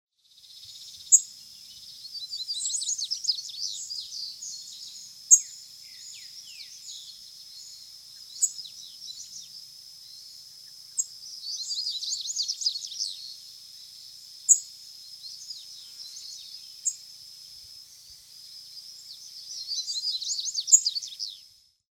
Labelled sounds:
Streaked Saltator (Saltator striatipectus)
- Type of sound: call
- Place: Nirgua area, San Felipe, Venezuela
- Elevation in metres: 950
- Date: 2007-08-16